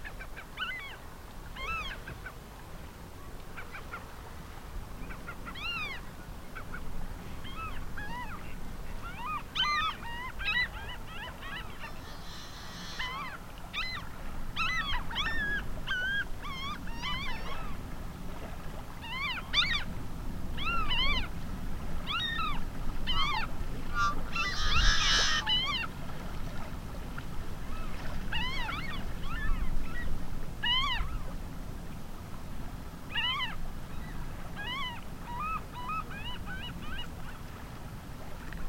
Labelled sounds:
Franklin's Gull (Leucophaeus pipixcan)
- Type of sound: call